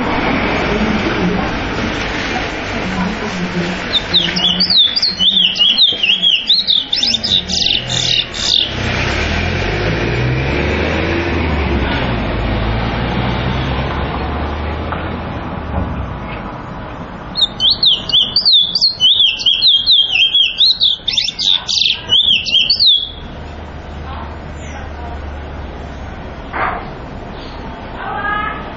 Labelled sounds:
Chestnut-bellied Seed Finch (Sporophila angolensis)
- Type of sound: song